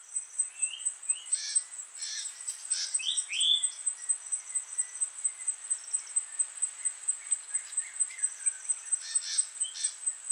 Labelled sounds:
Western Square-tailed Drongo (Dicrurus occidentalis)
- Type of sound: call
- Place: Forêt classée, Oussouye, Casamance, Senegal
- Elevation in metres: 20
- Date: 2019-07-04 17:30
- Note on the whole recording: Various types of calls (both the harsh "check" and short liquid calls). Recently described Western Square-tailed Drongo, D. occidentalis. Probably same bird as XC486216